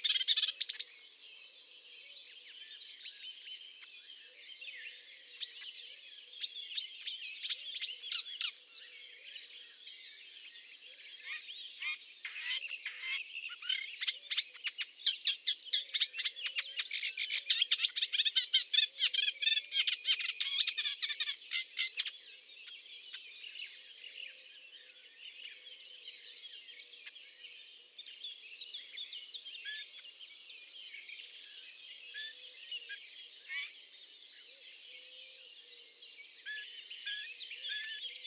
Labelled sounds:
Eurasian Reed Warbler (Acrocephalus scirpaceus)
- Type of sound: song